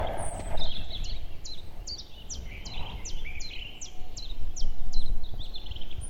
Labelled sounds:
Common Chiffchaff (Phylloscopus collybita)
- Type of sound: song
- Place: Region Hannover (near Uetze), Niedersachsen, Germany
- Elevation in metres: 50
- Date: 2021-03-19 08:15